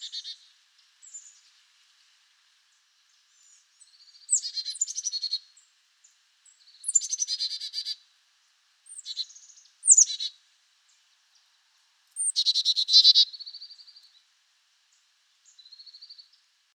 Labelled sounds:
Carolina Chickadee (Poecile carolinensis)
- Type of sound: alarm call